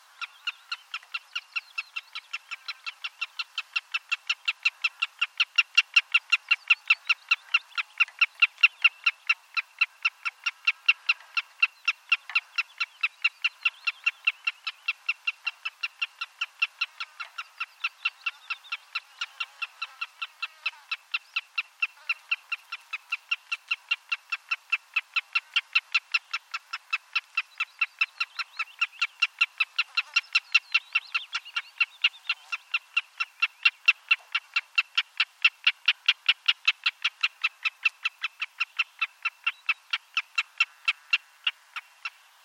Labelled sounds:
Spotted Redshank (Tringa erythropus)
- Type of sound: alarm call
- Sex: male
- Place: Kautokeino kommune, Finnmark, Norway
- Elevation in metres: 360
- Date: 2008-06-26 05:30
- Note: Alarming at a hooded crow